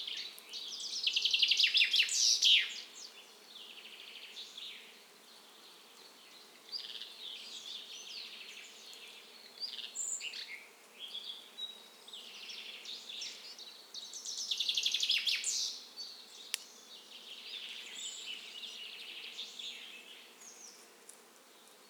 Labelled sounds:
Common Chaffinch (Fringilla coelebs)
- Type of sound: song